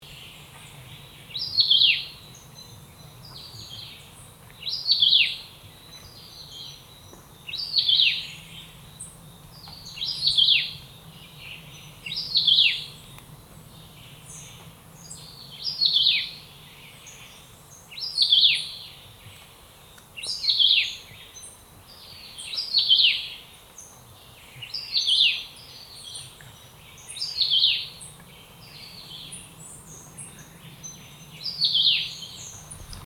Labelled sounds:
Puerto Rican Vireo (Vireo latimeri)
- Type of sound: song
- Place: Rio Abajo State Forest, Puerto Rico
- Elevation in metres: 340
- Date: 2022-01-30 08:00